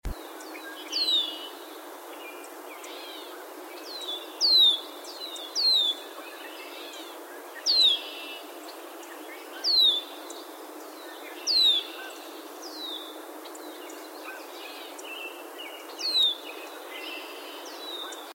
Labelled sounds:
Red-winged Blackbird (Agelaius phoeniceus)
- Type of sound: call
- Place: Palmyra, NJ, United States
- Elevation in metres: 0
- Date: 2006-07-04 07:30